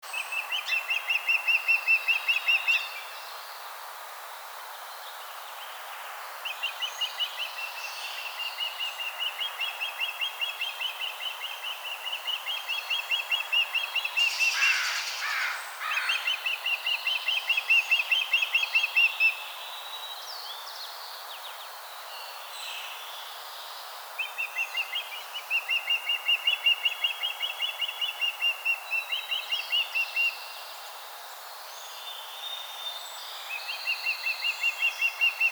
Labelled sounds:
Western Osprey (Pandion haliaetus)
- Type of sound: call
- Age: adult
- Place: Kelley Point Park, North Portland, Multnomah County, Oregon, United States
- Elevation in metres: 10
- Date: 2020-04-10 11:44